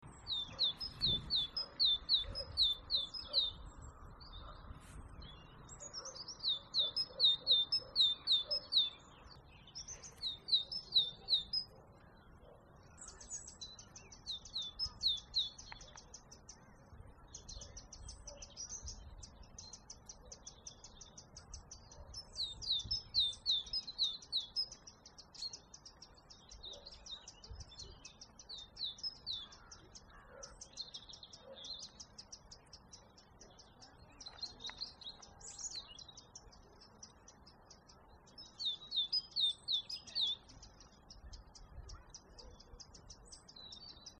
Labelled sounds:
Great Tit (Parus major)
- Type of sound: song
- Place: Margem do Rio Minho, Vila Nova de Cerveira, Viana do Castelo, Portugal
- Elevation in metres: 0
- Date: 2019-02-02 11:51